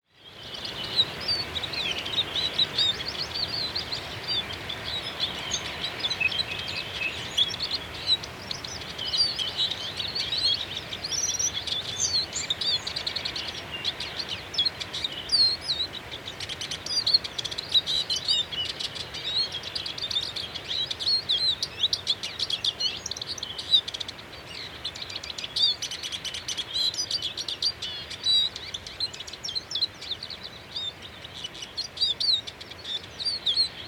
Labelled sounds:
Eurasian Siskin (Spinus spinus)
- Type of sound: song
- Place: Berg Municipality, Jamtland County, Sweden
- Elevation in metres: 750
- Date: 2022-06-01 04:30